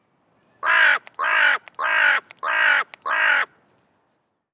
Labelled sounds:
Carrion Crow (Corvus corone)
- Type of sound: call
- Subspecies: corone
- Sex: male
- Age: adult
- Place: Jardin des Plantes (near Paris), Arrondissement de Paris, Île-de-France, France
- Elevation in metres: 30
- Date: 2020-01-12 09:30
- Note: Bob (adult male in bonded pair) giving a series of 4 click-prefixed caws in territorial warnings to neighbours. Distance: <1m Equipment: Tascam DR-100MkIII + Sennheiser K6/ME66 Edits: none